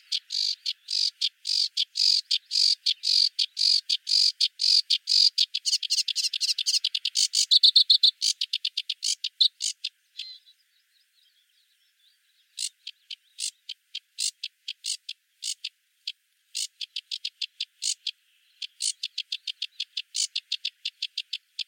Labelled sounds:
Sedge Warbler (Acrocephalus schoenobaenus)
- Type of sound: song